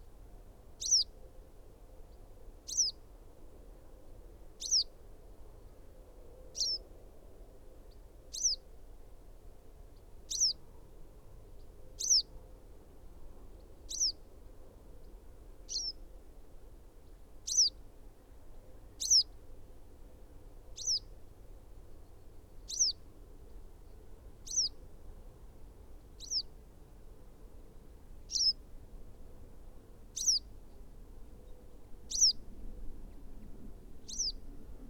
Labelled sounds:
Western Yellow Wagtail (Motacilla flava)